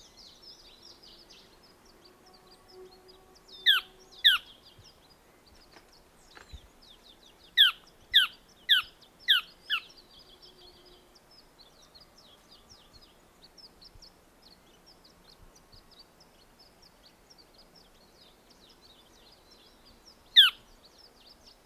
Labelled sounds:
Tschudi's Tapaculo (Scytalopus acutirostris)
- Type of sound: call